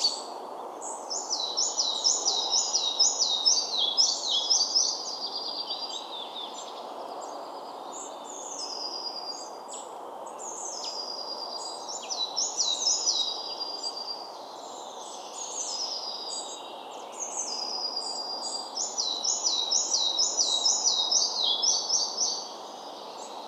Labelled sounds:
Red-breasted Flycatcher (Ficedula parva)
- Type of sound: song